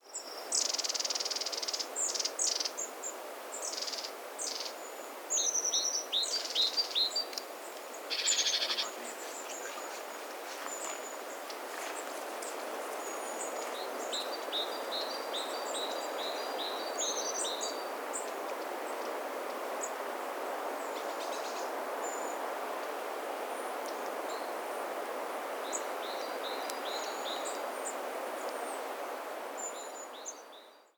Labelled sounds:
Long-tailed Tit (Aegithalos caudatus)
- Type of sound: call, song, calls
- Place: Hangon lintuasema, Finland
- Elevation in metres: 0
- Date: 2017-03-18 13:38